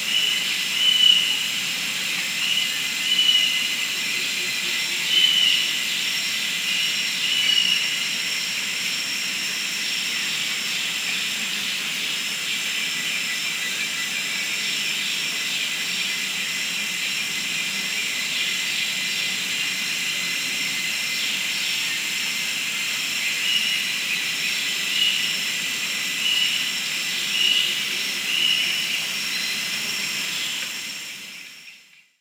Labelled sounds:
Wallace's Hawk-Eagle (Nisaetus nanus)
- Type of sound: song